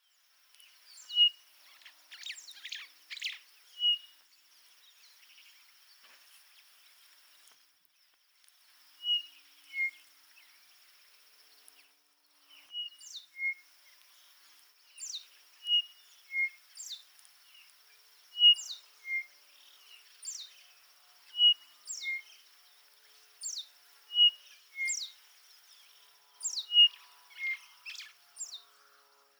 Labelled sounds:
Chinspot Batis (Batis molitor)
- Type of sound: song
- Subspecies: puella
- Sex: male
- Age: adult
- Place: Swara Plains Conservancy, Lukenya, Machakos County, Kenya
- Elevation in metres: 1600
- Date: 2020-02-01 11:15